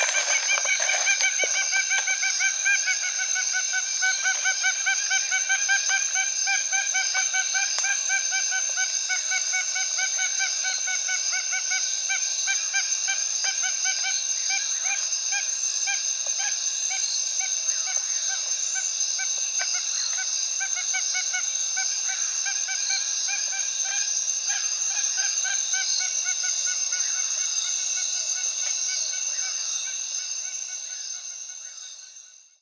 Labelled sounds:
Double-striped Thick-knee (Burhinus bistriatus)
- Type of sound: song
- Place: La Ensenada Lodge, Puntarenas, Costa Rica
- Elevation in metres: 20
- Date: 2022-04-23 00:30